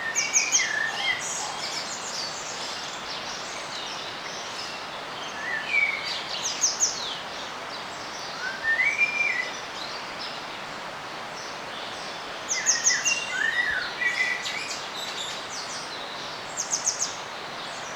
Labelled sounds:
Grey Wagtail (Motacilla cinerea)
- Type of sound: song